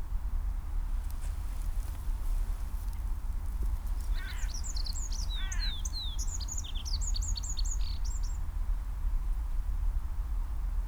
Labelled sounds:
Olive-backed Pipit (Anthus hodgsoni)
- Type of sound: song